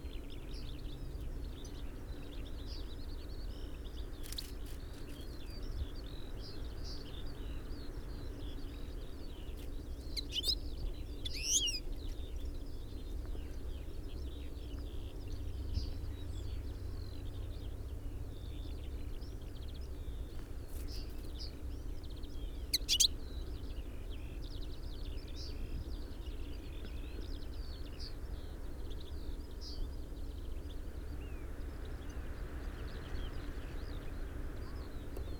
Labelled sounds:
European Goldfinch (Carduelis carduelis)
- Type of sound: call